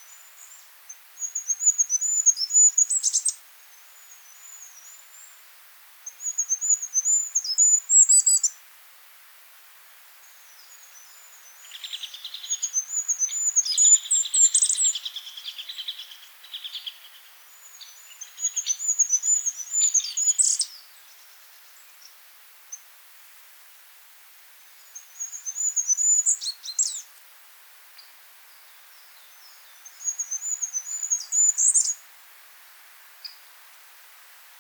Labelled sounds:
Goldcrest (Regulus regulus)
- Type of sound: song